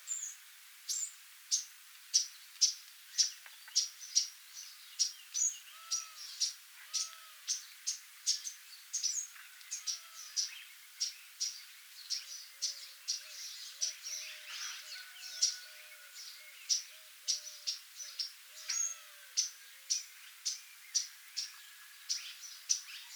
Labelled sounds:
Cetti's Warbler (Cettia cetti)